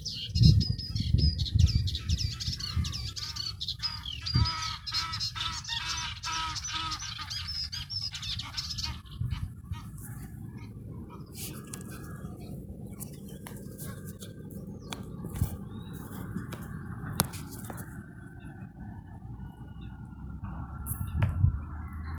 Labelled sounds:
Eurasian Reed Warbler (Acrocephalus scirpaceus)
- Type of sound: song